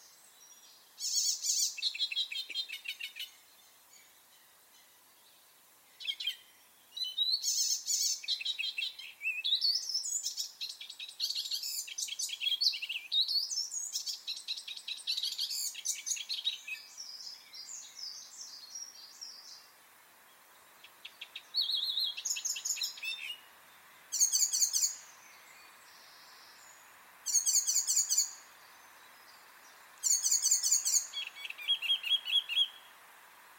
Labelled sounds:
Icterine Warbler (Hippolais icterina)
- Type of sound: song